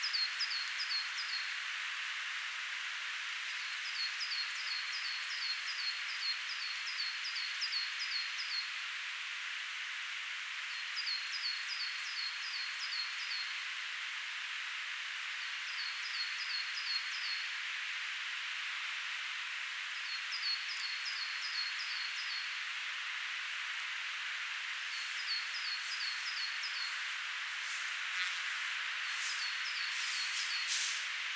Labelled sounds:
Coal Tit (Periparus ater)
- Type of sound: song